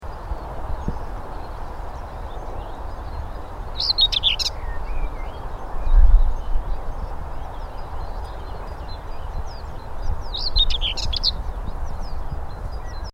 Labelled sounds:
Common Whitethroat (Curruca communis)
- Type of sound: song
- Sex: male
- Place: Lutley Wedge Worcs/West Midlands, England, United Kingdom
- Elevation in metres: 200
- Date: 2019-04-26 07:00